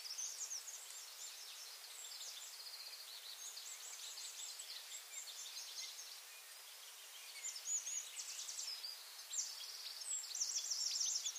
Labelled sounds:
European Goldfinch (Carduelis carduelis)